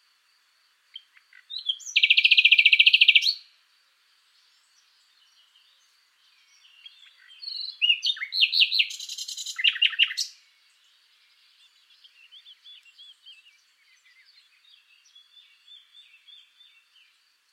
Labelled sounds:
Common Nightingale (Luscinia megarhynchos)
- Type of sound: song